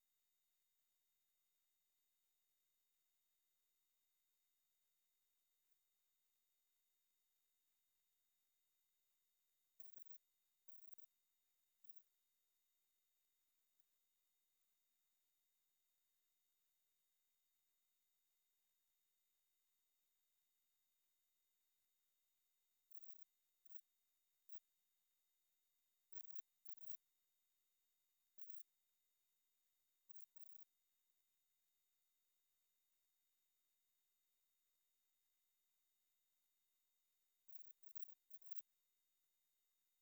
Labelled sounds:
Mercantour Alpine Bush-cricket (Anonconotus mercantouri)
- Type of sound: searching song